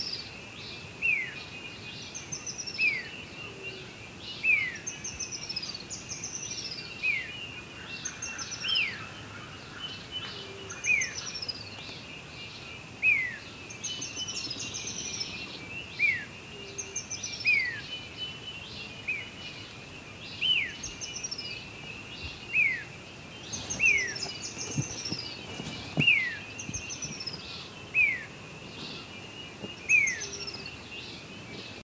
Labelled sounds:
Santa Marta Bush Tyrant (Myiotheretes pernix)
- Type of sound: dawn song